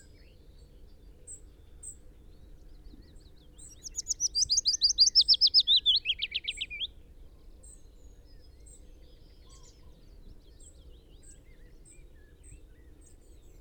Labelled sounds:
Willow Warbler (Phylloscopus trochilus)
- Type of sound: song